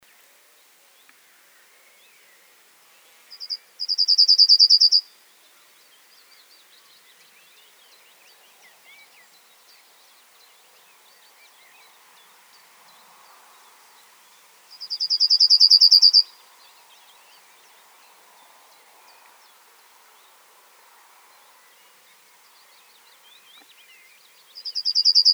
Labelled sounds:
Yellowhammer (Emberiza citrinella)
- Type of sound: call, song
- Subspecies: citrinella
- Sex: male
- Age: adult
- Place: Kelling Heath, Norfolk, England, United Kingdom
- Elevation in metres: 80
- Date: 2022-06-07 20:31